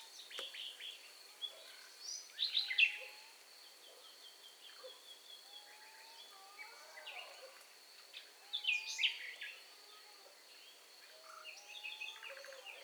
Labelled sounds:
Common Nightingale (Luscinia megarhynchos)